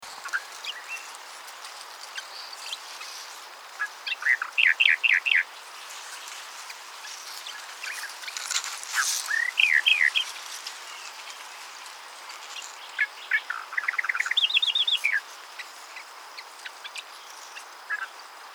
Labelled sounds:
Lesser Swamp Warbler (Acrocephalus gracilirostris)
- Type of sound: song
- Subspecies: leptorhynchus
- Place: Malawi - Luwawa Forest Lodge area, Mzimba, Northern Region, Malawi
- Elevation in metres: 1600
- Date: 2015-11-29 06:56
- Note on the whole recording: Same bird as XC311638